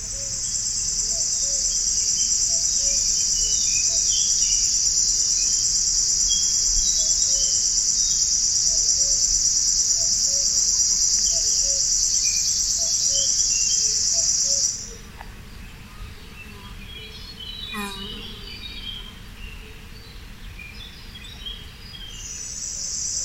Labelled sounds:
River Warbler (Locustella fluviatilis)
- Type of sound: song